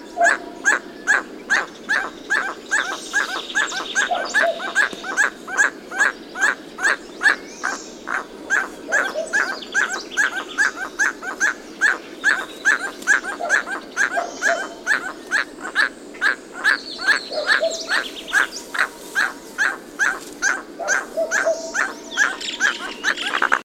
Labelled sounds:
Blue-throated Toucanet (Aulacorhynchus caeruleogularis)
- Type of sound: song